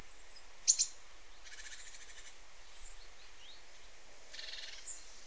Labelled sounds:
Great Tit (Parus major)
- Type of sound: call
- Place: Miszkowice (near Bukówka), Kamienna Góra County, Lower Silesian Voivodeship, Poland
- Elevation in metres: 550
- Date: 2020-10-09 07:15